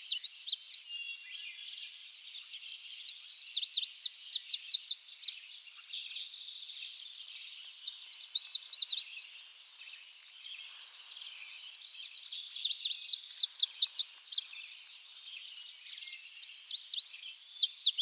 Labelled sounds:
Red-faced Warbler (Cardellina rubrifrons)